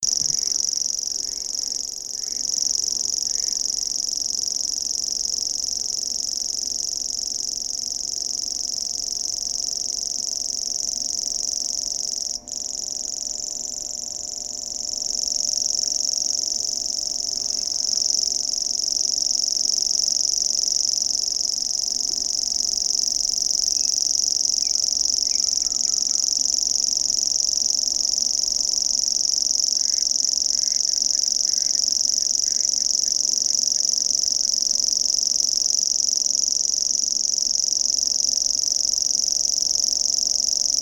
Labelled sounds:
Common Grasshopper Warbler (Locustella naevia)
- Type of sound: song
- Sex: male
- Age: adult
- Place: Karlshamn, Karlshamn Municipality, Blekinge län, Sweden
- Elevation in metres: 0
- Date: 2020-05-25 22:00
- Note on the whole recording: Munkahusviken strax intill P-platsen